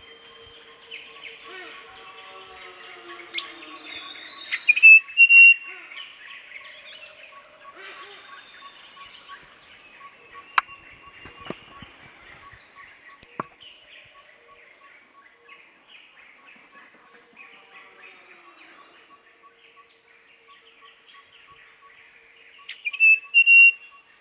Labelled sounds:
Scaly-breasted Illadopsis (Illadopsis albipectus)
- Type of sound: song